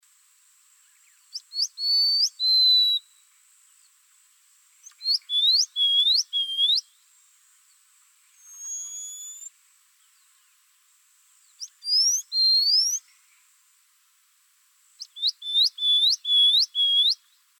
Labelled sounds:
Short-clawed Lark (Certhilauda chuana)
- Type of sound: song, typical territorial song of 'central' dialect
- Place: Metsimotlhaba, Gaborone, Kweneng District, Botswana
- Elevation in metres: 1000